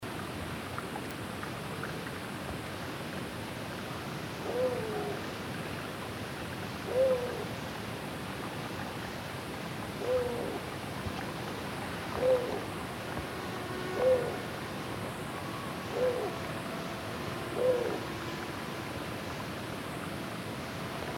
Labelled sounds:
Rufous-banded Owl (Strix albitarsis)
- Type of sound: call
- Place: Carchi: Loma Laurel, Ecuador
- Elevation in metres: 2350
- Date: 1997-08-14 18:45